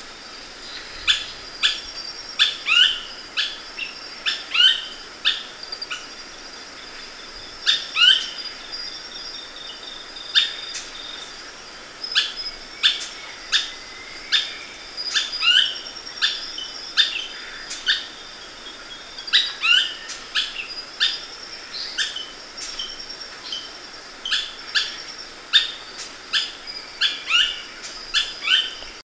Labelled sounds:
White-eyed Foliage-gleaner (Automolus leucophthalmus)
- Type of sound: song